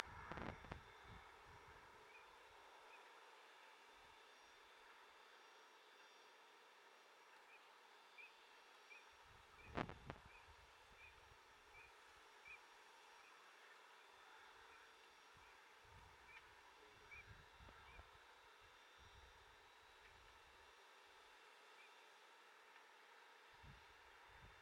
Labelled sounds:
Eurasian Teal (Anas crecca)
- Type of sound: nocturnal flight call
- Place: Great Britain (near Croft), Leicestershire, England, United Kingdom
- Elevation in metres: 70
- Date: 2021-03-11 22:04
- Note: Hi pass filter applied